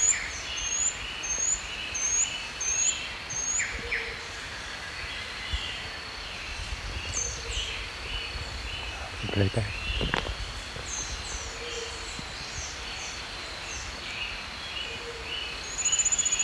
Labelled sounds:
Moustached Puffbird (Malacoptila mystacalis)
- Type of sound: song